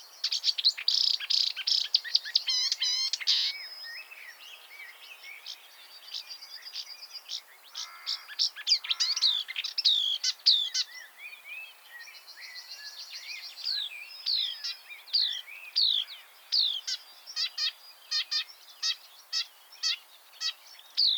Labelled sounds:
Marsh Warbler (Acrocephalus palustris)